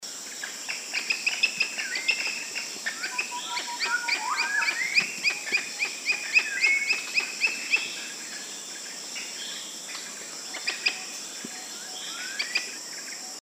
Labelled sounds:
Bat Hawk (Macheiramphus alcinus)
- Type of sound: call
- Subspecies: alcinus
- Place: Gomantong Caves, Kinabatangan, Sabah, Malaysia
- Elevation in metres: 30
- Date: 2008-06-18